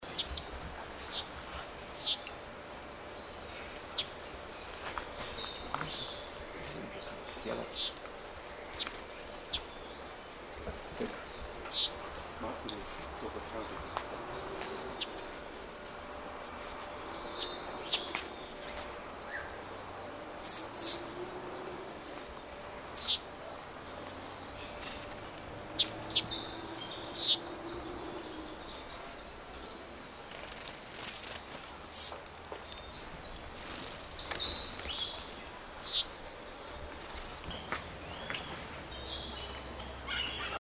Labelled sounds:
Silver-throated Tanager (Tangara icterocephala)
- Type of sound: call
- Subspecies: frantzii
- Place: Estación Biológica Las Cruces, San Vito de Coto Brus, Puntarenas, Costa Rica
- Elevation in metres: 1200
- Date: 2012-07-05
- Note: Several seen around the grounds